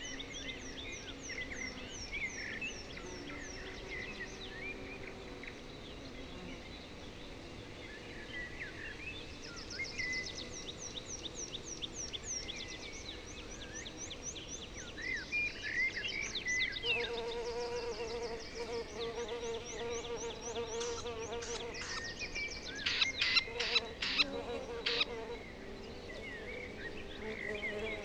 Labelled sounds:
Red-backed Shrike (Lanius collurio)
- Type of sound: song